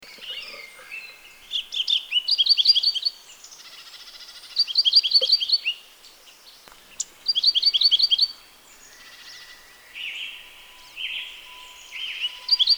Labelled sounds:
Olive Warbler (Peucedramus taeniatus)
- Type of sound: song
- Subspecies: arizonae
- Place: Durango Highway Km 185, Concordia, Sinaloa, Mexico
- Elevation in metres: 2000
- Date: 2015-04-15 09:20